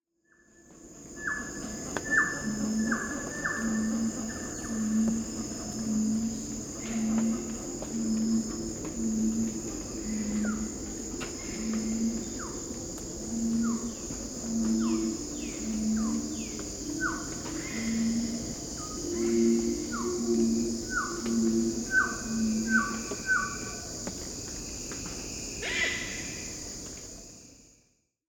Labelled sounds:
Goliath Coucal (Centropus goliath)
- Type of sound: song
- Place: Weda, Central Halmahera, North Maluku, Indonesia
- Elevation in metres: 80
- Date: 2019-09-01 09:30